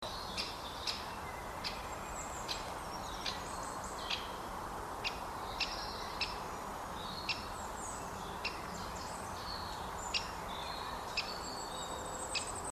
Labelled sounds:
Great Spotted Woodpecker (Dendrocopos major)
- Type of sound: call
- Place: Königstuhl Heidelberg, Germany
- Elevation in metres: 450
- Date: 2017-04-27 08:30